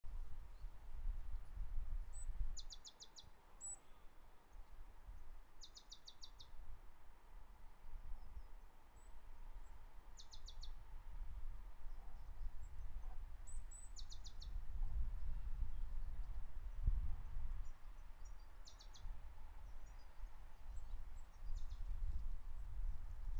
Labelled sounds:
Great Tit (Parus major)
- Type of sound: call, song
- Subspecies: major
- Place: Fiume Entella, Lavagna (GE), Italy
- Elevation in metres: 10
- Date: 2016-12-25 10:30
- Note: A bird was singing from a tree next to the river